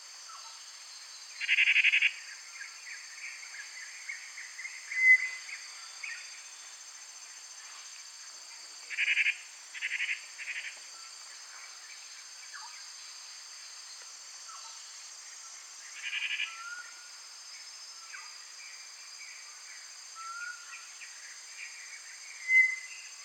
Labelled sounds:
Rwenzori Batis (Batis diops)